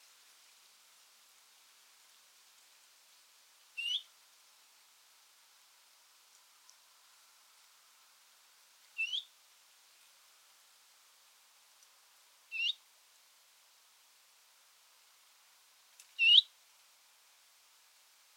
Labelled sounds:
Willow Warbler (Phylloscopus trochilus)
- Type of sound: call